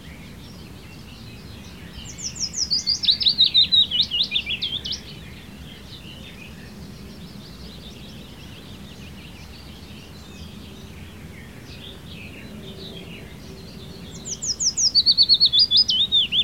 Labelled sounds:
Willow Warbler (Phylloscopus trochilus)
- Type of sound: song